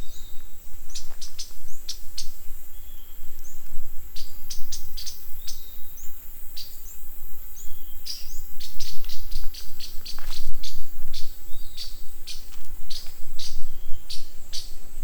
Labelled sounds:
Dusky-faced Tanager (Mitrospingus cassinii)
- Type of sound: song